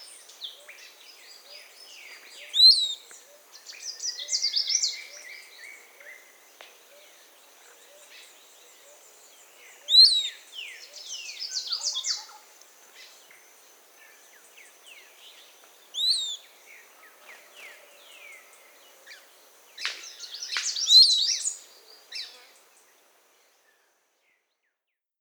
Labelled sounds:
Piratic Flycatcher (Legatus leucophaius)
- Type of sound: call